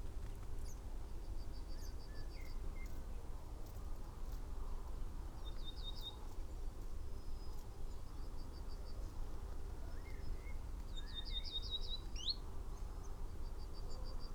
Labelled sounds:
Common Chiffchaff (Phylloscopus collybita)